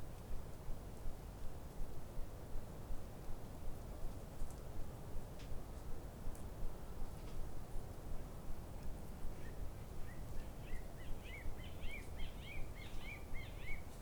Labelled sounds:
Chatham Snipe (Coenocorypha pusilla)